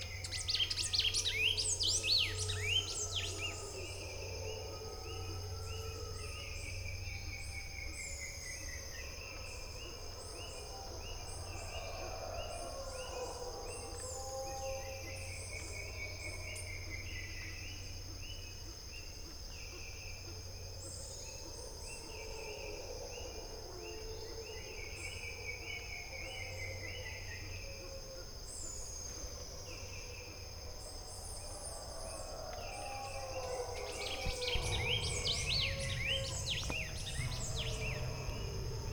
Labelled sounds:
Grey-headed Tanager (Eucometis penicillata)
- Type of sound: song
- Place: Pipeline Road, Soberania National Park, Panama
- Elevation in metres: 70
- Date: 2017-03-23 06:05
- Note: Singing (0:03, 0:33) from a perch about 2 m from the ground. Golden-crowned Spadebill sings at 0:02, 0:08, 0:14, 0:20, 0:28, and 0:36